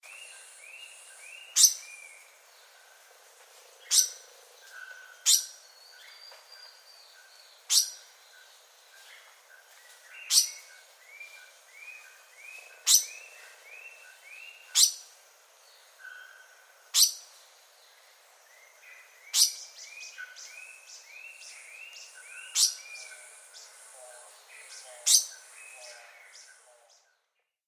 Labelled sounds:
Black-cheeked Gnateater (Conopophaga melanops)
- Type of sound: call
- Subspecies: melanops
- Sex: male
- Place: 4x4 Trail, Reserva Ecológica de Guapiaçu, RJ, Brazil
- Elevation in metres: 190
- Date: 2015-09-18 07:30
- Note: same ind. as XC280847